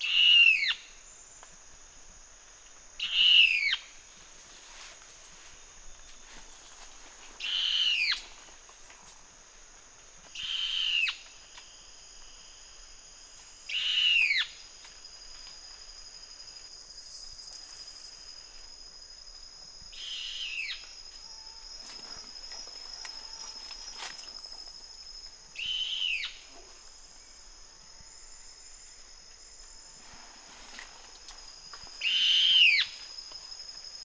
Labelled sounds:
Chestnut-winged Foliage-gleaner (Dendroma erythroptera)
- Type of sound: call